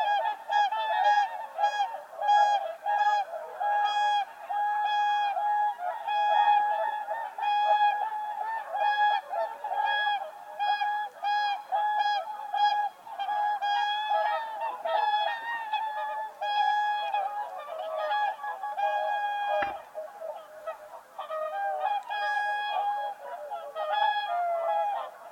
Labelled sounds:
Whooper Swan (Cygnus cygnus)